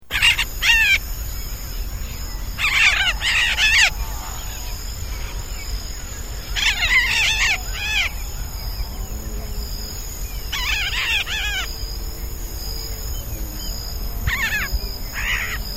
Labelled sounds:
Golden-collared Macaw (Primolius auricollis)
- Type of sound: song, song in flight
- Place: Bolivia Estancia Las Madres, Santa Cruz, Bolivia
- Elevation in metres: 500
- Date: 1994-03-10 9:30